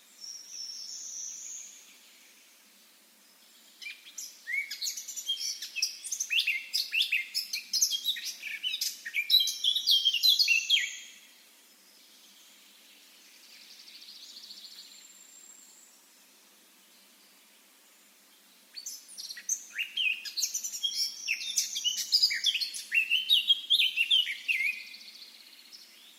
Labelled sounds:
Eurasian Blackcap (Sylvia atricapilla)
- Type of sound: song